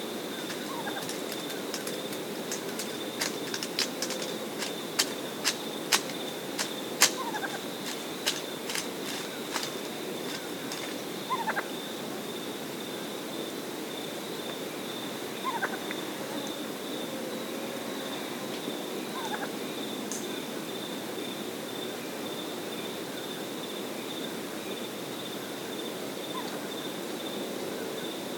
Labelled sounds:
Western Screech Owl (Megascops kennicottii)